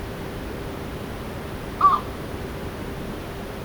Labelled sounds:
Eurasian Bittern (Botaurus stellaris)
- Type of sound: nocturnal flight call
- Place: Marki, Wołomin County, Masovian Voivodeship, Poland
- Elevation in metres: 80
- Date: 2020-10-15 20:30